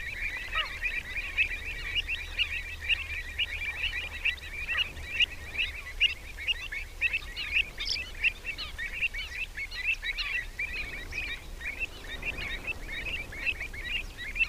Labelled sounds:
Pied Avocet (Recurvirostra avosetta)